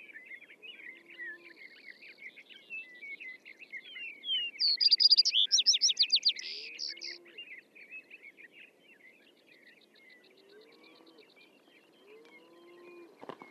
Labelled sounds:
Vesper Sparrow (Pooecetes gramineus)
- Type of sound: song